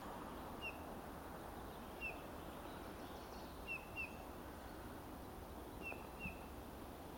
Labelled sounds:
Eurasian Bullfinch (Pyrrhula pyrrhula)
- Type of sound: call
- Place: Châtel-Montagne, Allier, Auvergne, France
- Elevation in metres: 750
- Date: 2015-08-24 07:30